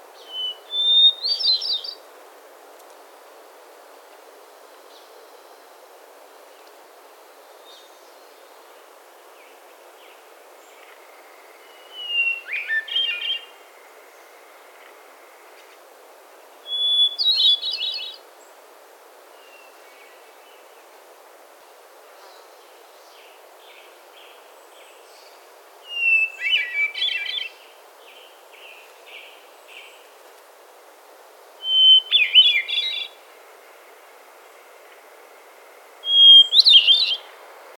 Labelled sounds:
Hermit Thrush (Catharus guttatus)
- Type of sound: song